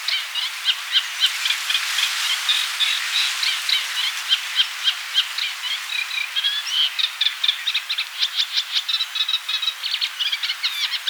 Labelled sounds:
Eurasian Reed Warbler (Acrocephalus scirpaceus)
- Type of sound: song
- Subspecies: scirpaceus
- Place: NP Hortobagy, Hungary
- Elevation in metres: 80
- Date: 2012-06-12 10:13